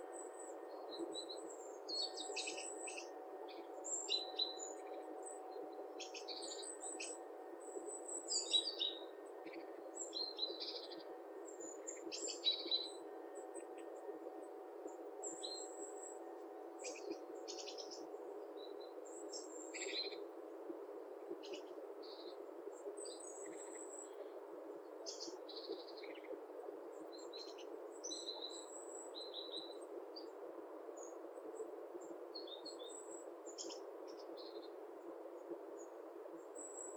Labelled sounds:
Great Tit (Parus major)